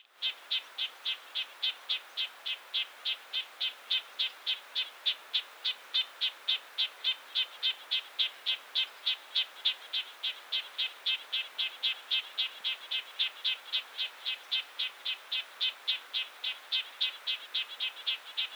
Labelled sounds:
Red-breasted Nuthatch (Sitta canadensis)
- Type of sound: call
- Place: Colorado (near Boulder), Boulder County, Colorado, United States
- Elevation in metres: 1700
- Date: 2017-03-04 07:56
- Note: The incessant tooting of a Red-breasted Nuthatch up Bear Canyon